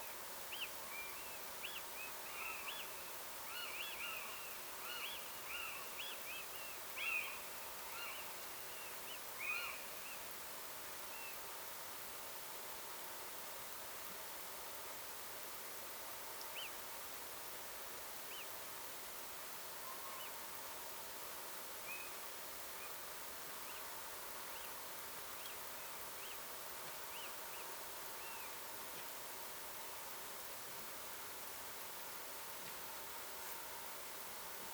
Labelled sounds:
Little Owl (Athene noctua)